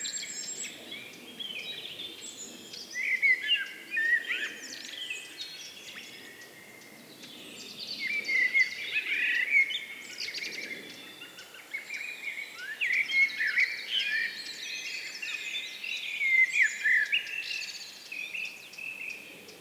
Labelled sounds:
Common Blackbird (Turdus merula)
- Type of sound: song